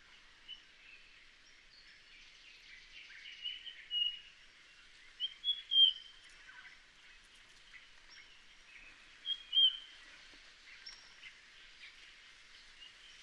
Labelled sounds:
White-starred Robin (Pogonocichla stellata)
- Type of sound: song